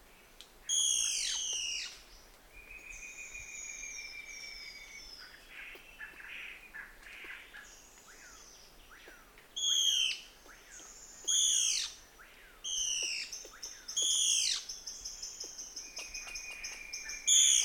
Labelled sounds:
Black-spotted Bare-eye (Phlegopsis nigromaculata)